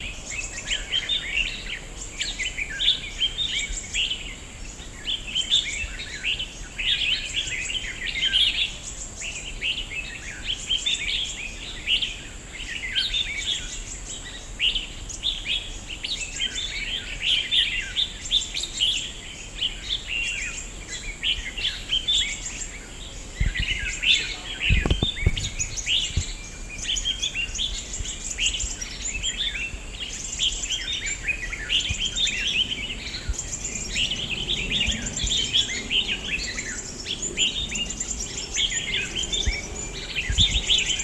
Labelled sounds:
Mrs. Gould's Sunbird (Aethopyga gouldiae)
- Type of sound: song
- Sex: male, uncertain
- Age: adult, uncertain
- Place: Hong Kong, China
- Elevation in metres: 200
- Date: 2020-03-01 08:30
- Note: at least an adult male (summer plumage) seen calling